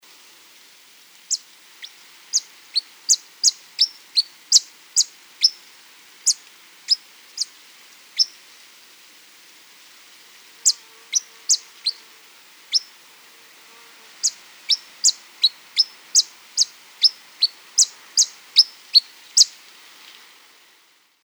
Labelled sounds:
White-vented Violetear (Colibri serrirostris)
- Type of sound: song
- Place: Pirenopolis. Pirineus State Park, Brazil
- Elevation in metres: 1300
- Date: 1999-07-12 10:25
- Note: Serra dos Pireneus. 1,200 m. Rocky cerrado